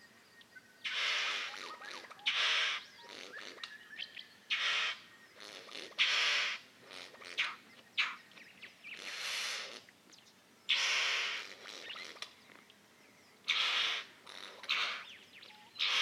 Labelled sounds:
Spotted Bowerbird (Chlamydera maculata)